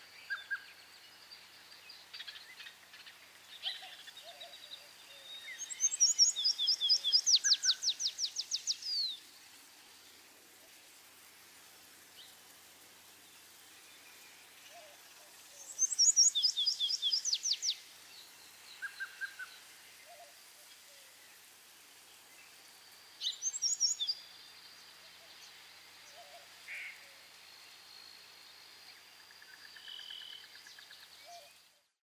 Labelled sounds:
Morelet's Seedeater (Sporophila morelleti)
- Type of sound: song